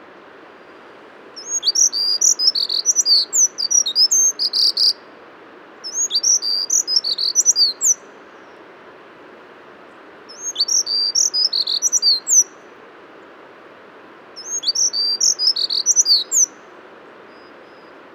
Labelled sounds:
Plumbeous Water Redstart (Phoenicurus fuliginosus)
- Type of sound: song